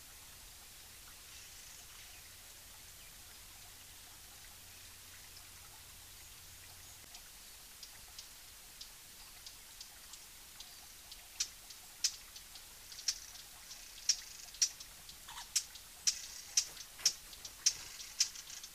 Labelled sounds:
Mistle Thrush (Turdus viscivorus)